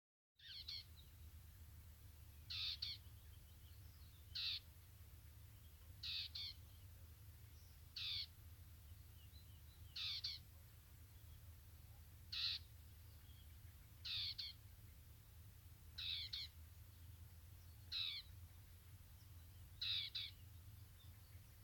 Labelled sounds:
Dartford Warbler (Curruca undata)
- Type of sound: alarm call
- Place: Foz do Sousa e Covelo (near Foz do Sousa), Gondomar, Porto, Portugal
- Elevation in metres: 50
- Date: 2021-10-06 18:00